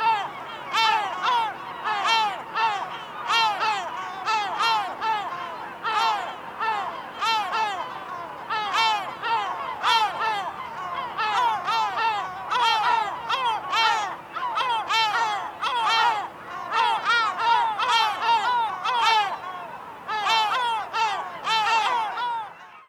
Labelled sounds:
Yellow-legged Gull (Larus michahellis)
- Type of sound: call